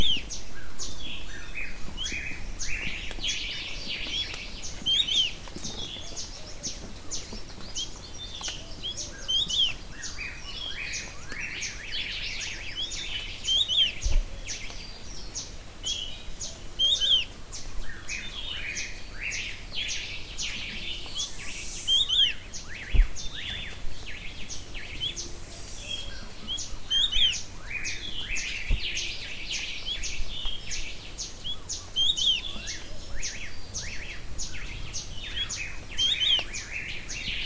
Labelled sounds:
Bolivian Tyrannulet (Zimmerius bolivianus)
- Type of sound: song
- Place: Apa-Apa, La Paz, BO, Bolivia
- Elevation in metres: 2400
- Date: 2005-12-05 05:59
- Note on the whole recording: track T536. Habitat: Cloudforest. Weather: Drizzling. Perch height: 10m. Distance to observer: 20m. Id-ed by: Sight. Sex of main vocalizer: ?. Number vocalizing: 1